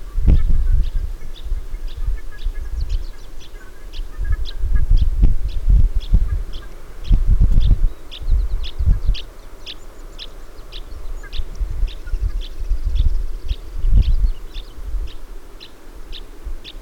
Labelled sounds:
Jalca Tapaculo (Scytalopus frankeae)
- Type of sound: song